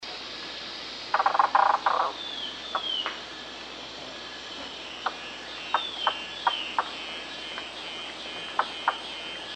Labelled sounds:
Broad-billed Motmot (Electron platyrhynchum)
- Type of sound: call
- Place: Reserva Biológica do Jarú, Ji-Paraná, Rondônia, Brazil
- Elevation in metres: 250
- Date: 2006-09-11 10:35
- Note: DCB 548-8, close to the nest